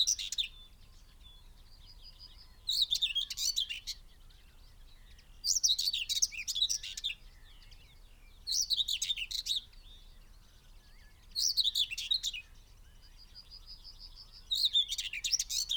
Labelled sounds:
Common Whitethroat (Curruca communis)
- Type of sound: song